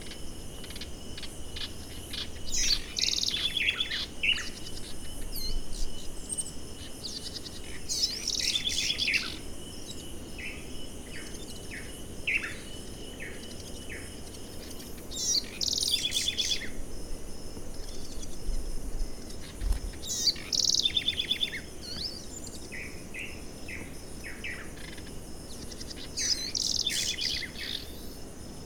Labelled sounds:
House Wren (Troglodytes aedon)
- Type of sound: song
- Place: Parque Nacional Iguazú: Ruta 101, Argentina
- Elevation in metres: 220
- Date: 2022-12-09 10:11